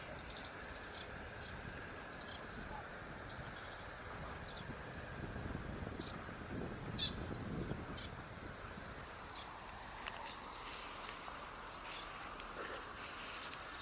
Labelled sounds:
Eurasian Reed Warbler (Acrocephalus scirpaceus)
- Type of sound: begging call
- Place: Estuário do Âncora, Caminha, Viana do Castelo, Portugal
- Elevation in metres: 0
- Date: 2022-08-05 09:39